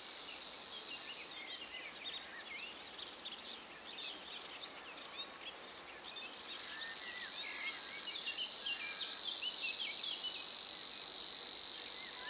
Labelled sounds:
Savi's Warbler (Locustella luscinioides)